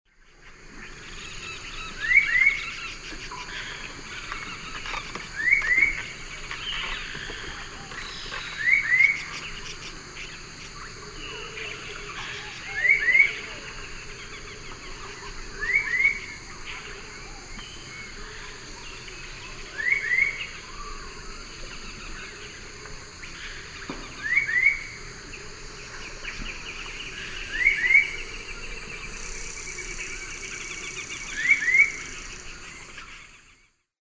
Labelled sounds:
Citron-bellied Attila (Attila citriniventris)
- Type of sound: call
- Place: Orellana: Laguna Añangu ('Napo Wildlife Center'), s-bank Río Napo, Ecuador
- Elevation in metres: 235